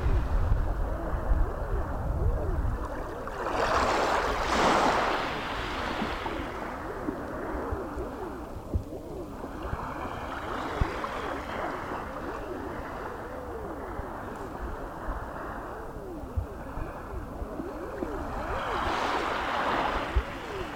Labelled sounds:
Common Eider (Somateria mollissima)
- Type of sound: call